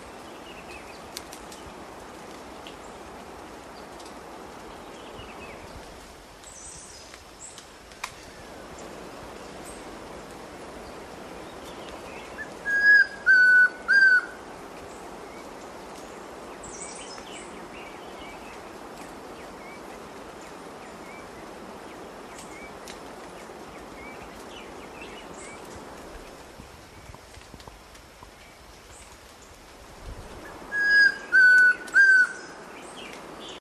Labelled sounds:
Chestnut-crowned Antpitta (Grallaria ruficapilla)
- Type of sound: song